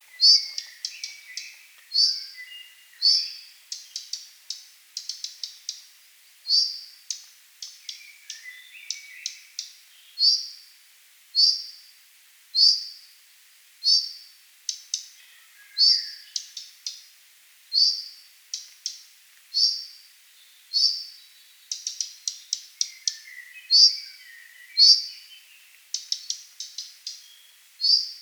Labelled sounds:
Semicollared Flycatcher (Ficedula semitorquata)
- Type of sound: alarm call, call
- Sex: male
- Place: Mtskheta-Mtianeti, Georgia
- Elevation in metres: 1500
- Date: 2019-06-06 15:30
- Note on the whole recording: alarm/excitement calls of one bird, a male carrying food; note the similarity and differences of the calls to the corresponding alarm calls of Common Redstarts (compare e.g. XC482676), as well as the similarity of the high-pitched call to the Caucasian-type of the Chaffinch "rain call" (compare e.g. XC482902)